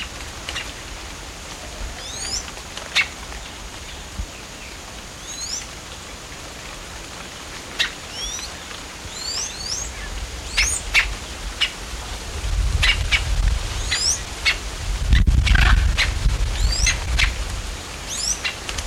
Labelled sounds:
Scarlet-throated Tanager (Compsothraupis loricata)
- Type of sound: call?